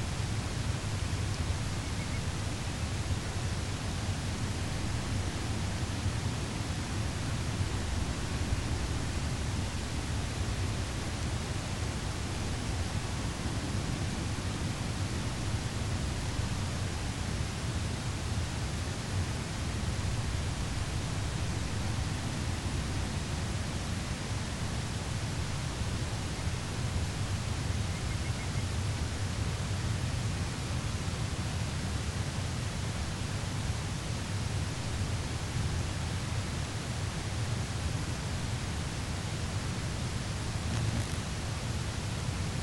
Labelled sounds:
Eurasian Whimbrel (Numenius phaeopus)
- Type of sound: nocturnal flight call